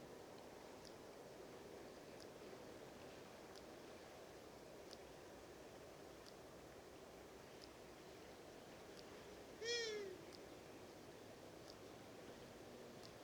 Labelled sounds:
Long-eared Owl (Asio otus)